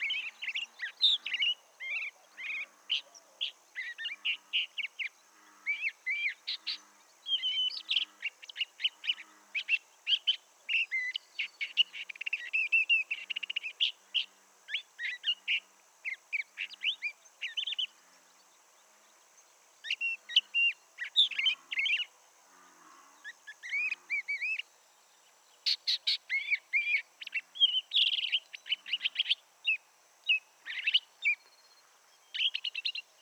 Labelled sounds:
Crissal Thrasher (Toxostoma crissale)